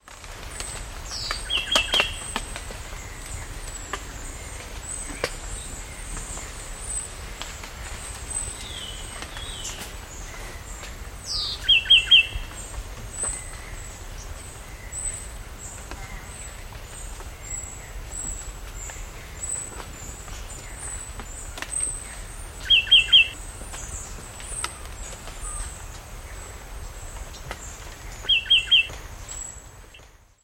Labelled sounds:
White-breasted Wood Wren (Henicorhina leucosticta)
- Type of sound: song
- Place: Rio Grande forest reserve, Bolívar, Venezuela
- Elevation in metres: 160
- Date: 2015-02-01 00:00